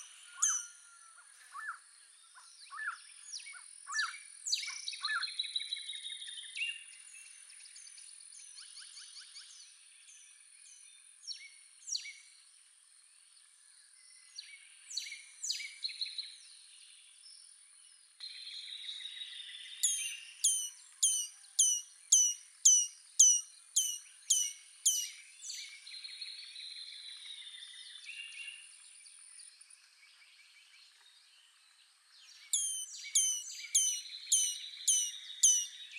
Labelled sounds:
Violet-crowned Hummingbird (Leucolia violiceps)
- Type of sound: song